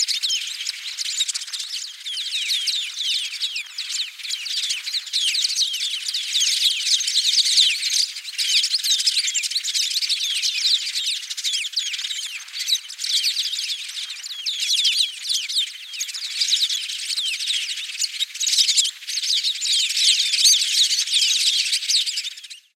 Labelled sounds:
Brown-and-yellow Marshbird (Pseudoleistes virescens)
- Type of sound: song